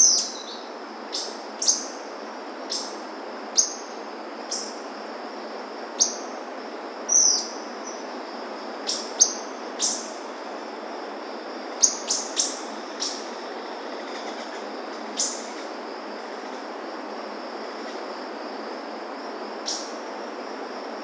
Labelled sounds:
Olive-green Tanager (Orthogonys chloricterus)